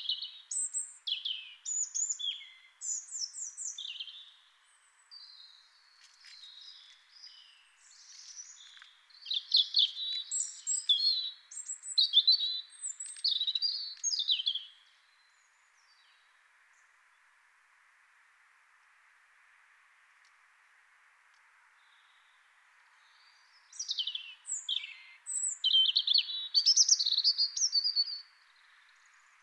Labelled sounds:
European Robin (Erithacus rubecula)
- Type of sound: song